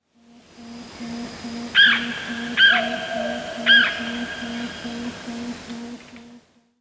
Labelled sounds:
Australian Owlet-nightjar (Aegotheles cristatus)
- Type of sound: call
- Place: Dharug National Park (near Gunderman), New South Wales, Australia
- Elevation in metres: 220
- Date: 2013-10-22 02:00
- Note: Higher-pitched calls